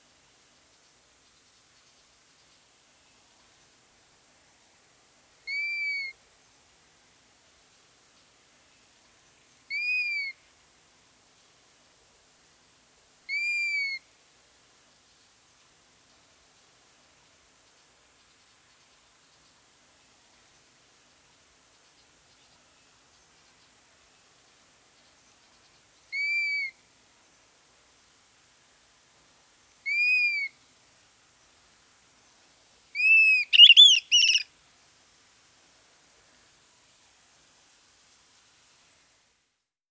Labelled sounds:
Dusky-capped Flycatcher (Myiarchus tuberculifer)
- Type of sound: song